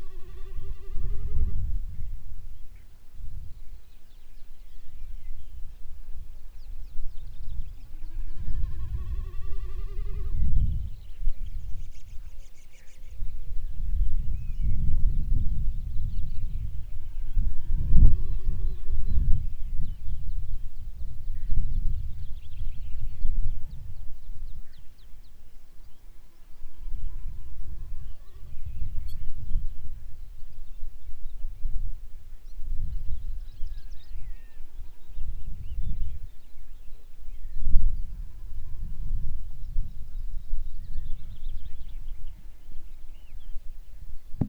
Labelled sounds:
Common Snipe (Gallinago gallinago)